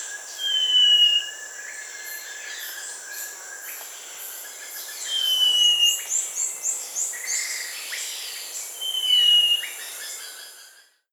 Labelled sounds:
Tawny-crowned Greenlet (Tunchiornis ochraceiceps)
- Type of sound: song
- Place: Reserva Natural La Isla Escondida, Orito, Putumayo, Colombia
- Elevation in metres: 850
- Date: 2018-12-29 15:30